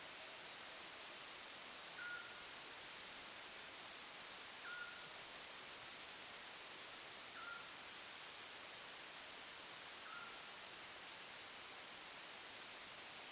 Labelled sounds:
Eurasian Scops Owl (Otus scops)
- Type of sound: song
- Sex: male
- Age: adult
- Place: Arrondissement de Niort (near Aigondigné), Deux-Sèvres, Nouvelle-Aquitaine, France
- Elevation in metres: 70
- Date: 2021-08-17 21:33
- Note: Audiomoth v1.1.0 Amplifciation +3db